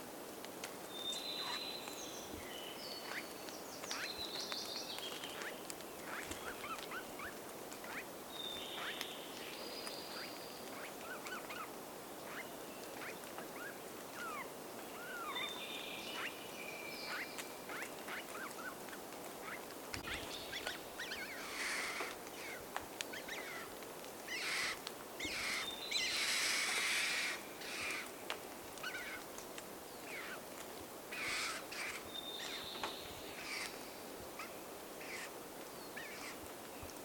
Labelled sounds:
Siberian Jay (Perisoreus infaustus)
- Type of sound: call
- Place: Kuusamo, Koillismaa, Northern Ostrobothnia, Finland
- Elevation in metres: 220
- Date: 2019-05-22 08:15
- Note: ME66 + H5. +10dB. HP Filter. Interactions among birds